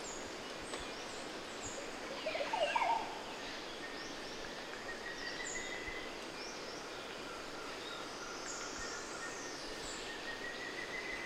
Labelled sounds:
Mayan Antthrush (Formicarius moniliger)
- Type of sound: song